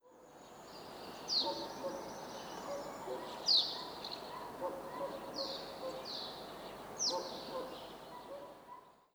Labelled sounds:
Common House Martin (Delichon urbicum)
- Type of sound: alarm call
- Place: Villablino, León, Castilla y León, Spain
- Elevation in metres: 1000
- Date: 2023-04-09 08:30